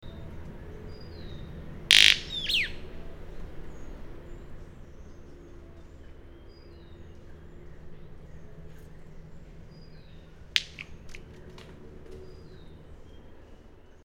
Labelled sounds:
White-collared Manakin (Manacus candei)
- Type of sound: call
- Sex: male
- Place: Eco Finca Luna del Puente, Santa Cruz de Yojoa, Departamento de Cortés, Honduras
- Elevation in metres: 650
- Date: 2019-07-04 12:42